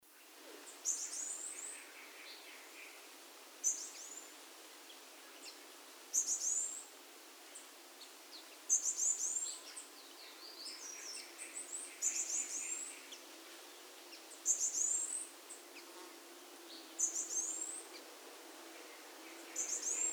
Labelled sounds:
Brown Tanager (Orchesticus abeillei)
- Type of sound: call
- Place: Hotel Simone, Itatiaia NP, Rio de Janeiro state, Brazil
- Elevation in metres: 1050
- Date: 2006-11-13 13:15
- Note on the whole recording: Response to playback from pair in canopy of tall montane forest